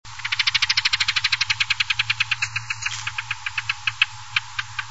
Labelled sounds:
Cactus Wren (Campylorhynchus brunneicapillus)
- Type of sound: call
- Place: United States Continental School, Continental, Arizona, United States
- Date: 1992-06-27